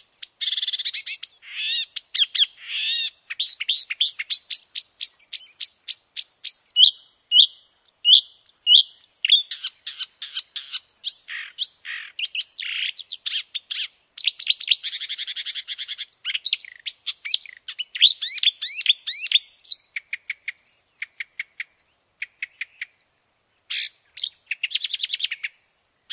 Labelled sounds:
Marsh Warbler (Acrocephalus palustris)